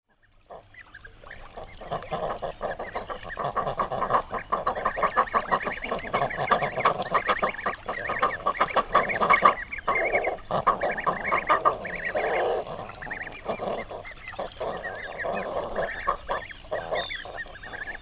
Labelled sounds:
Common Eider (Somateria mollissima)
- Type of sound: conversation with Ducklings
- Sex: female
- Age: juvenile
- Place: Seltjarnarnes, Capital Region, Capital Region, Iceland
- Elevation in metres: 0
- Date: 2000-05-25 05:00
- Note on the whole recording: This recording contain Common Eider teach duckling searching food in seashore. It was recorded at Seltjarnarnes peninsula in early morning 25th of May 2000. The recorder was Sony TC-D5M cassette deck with TDK-MA tape. Microphones was Sennheiser ME20